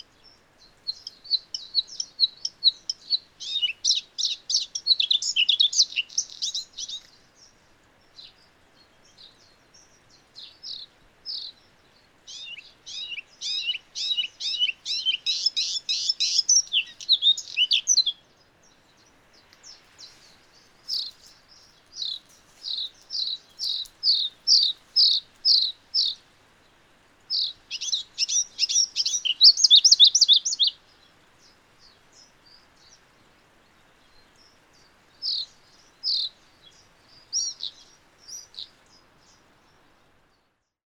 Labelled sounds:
Bluethroat (Luscinia svecica)